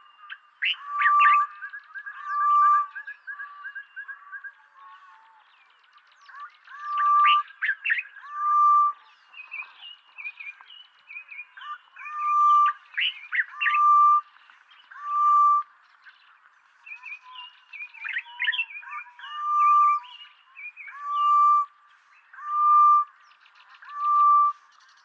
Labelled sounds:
Grey-headed Bushshrike (Malaconotus blanchoti)
- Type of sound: song